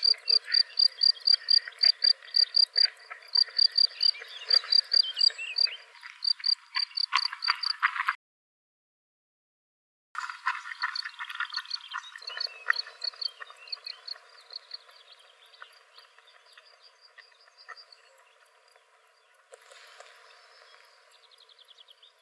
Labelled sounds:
Field Cricket (Gryllus campestris)
- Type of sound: song